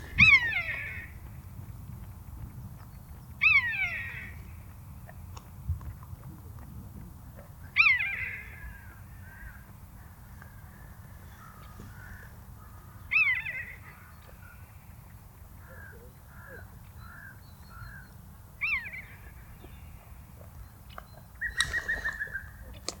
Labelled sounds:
Common Buzzard (Buteo buteo)
- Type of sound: flight call
- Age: adult
- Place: Frauenfeld, Frauenfeld, Thurgau, Switzerland
- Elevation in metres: 380
- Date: 2021-01-03 10:47
- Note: Aufnahme vom fliegenden Mäusebussard. Erst über mich hinweg fliegend dann weg von mir fliegend